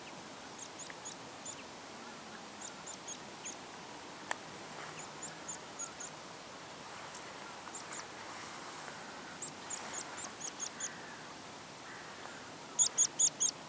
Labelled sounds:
Meadow Pipit (Anthus pratensis)
- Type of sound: flight call
- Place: Kalmthout, Antwerpen, Vlaanderen, Belgium
- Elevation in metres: 20
- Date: 2018-11-03 00:00